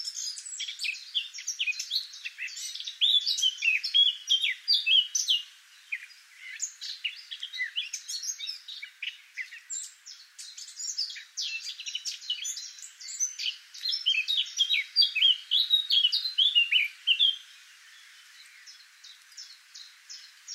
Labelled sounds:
Eurasian Blackcap (Sylvia atricapilla)
- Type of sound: song